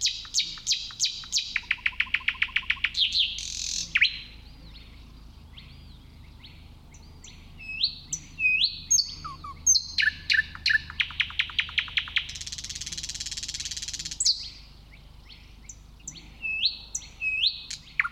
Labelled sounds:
Thrush Nightingale (Luscinia luscinia)
- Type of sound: song